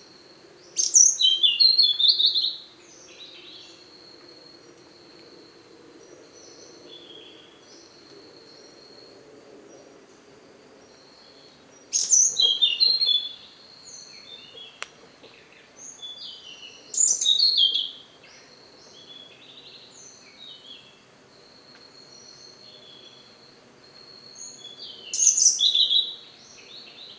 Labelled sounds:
Hainan Blue Flycatcher (Cyornis hainanus)
- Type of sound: song